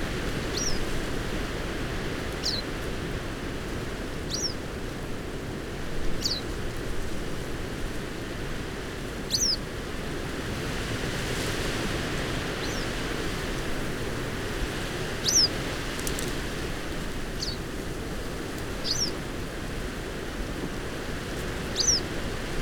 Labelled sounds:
Western Yellow Wagtail (Motacilla flava)